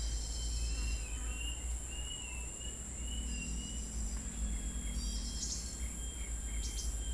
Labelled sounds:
Plaintive Cuckoo (Cacomantis merulinus)
- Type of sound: call
- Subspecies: threnodes
- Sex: male
- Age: adult
- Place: MJC Forest, Bahagian Kuching, Sarawak, Malaysia
- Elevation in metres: 10
- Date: 2019-05-20 09:02
- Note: SIngle call uttered once and was never heard of some time later